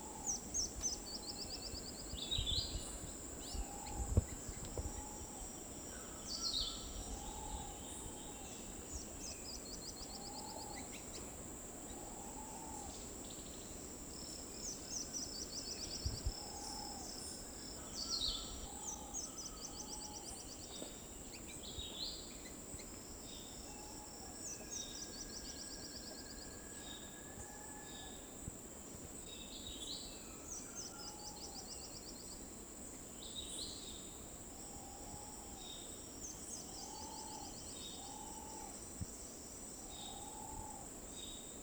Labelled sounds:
Grey Elaenia (Myiopagis caniceps)
- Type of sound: song